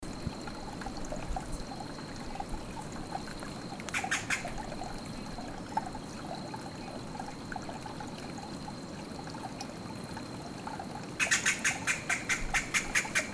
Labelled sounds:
Russet-backed Oropendola (Psarocolius angustifrons)
- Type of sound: call
- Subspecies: neglectus
- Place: Gachalá, Cundinamarca, Colombia
- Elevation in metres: 2100
- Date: 2018-05-05 17:39